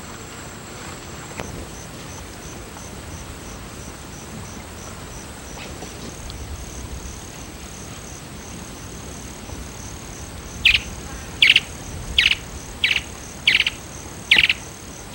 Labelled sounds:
Rusty-backed Antwren (Formicivora rufa)
- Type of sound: song